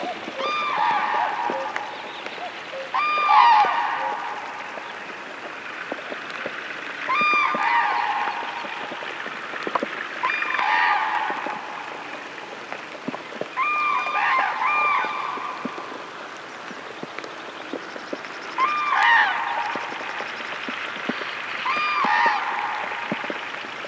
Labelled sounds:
Common Crane (Grus grus)
- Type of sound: song
- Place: Kuligow, Mazowieckie region, Poland
- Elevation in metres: 90
- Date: 2012-05-12 11:12
- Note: pair calling from their territory in the adjacent wet forest. Recording made during light rain, hence some rain noise in the otherwise nice recording